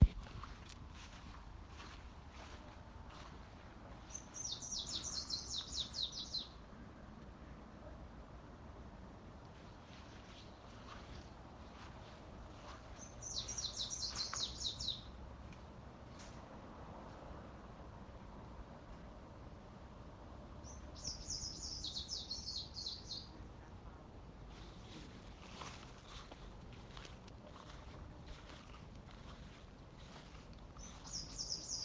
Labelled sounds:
Greenish Warbler (Phylloscopus trochiloides)
- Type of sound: song
- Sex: male
- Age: adult
- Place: Montemezzo (near Selva), Provincia di Como, Lombardia, Italy
- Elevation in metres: 460
- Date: 2020-07-09 11:00